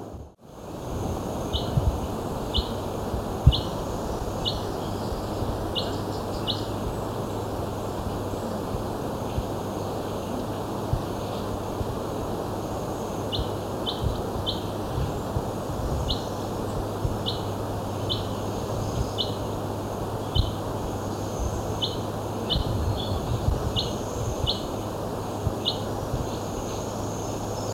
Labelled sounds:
Choco Tyrannulet (Zimmerius albigularis)
- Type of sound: song